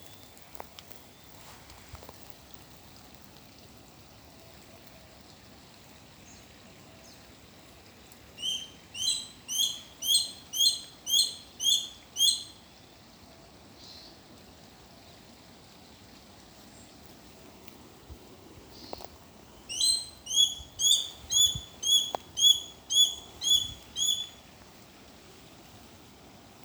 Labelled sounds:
Grey Goshawk (Accipiter novaehollandiae)
- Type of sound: call